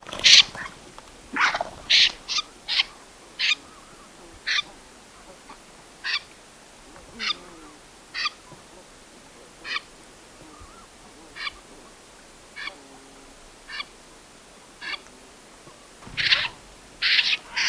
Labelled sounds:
Common Snipe (Gallinago gallinago)
- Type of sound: flight call
- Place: Koguva, Muhu, Saare maakond, Estonia
- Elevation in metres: 0
- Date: 2020-10-11 19:00